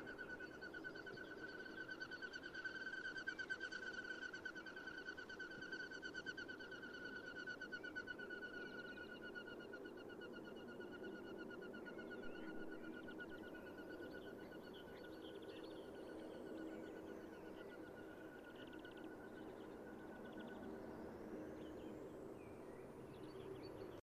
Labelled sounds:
Common Goldeneye (Bucephala clangula)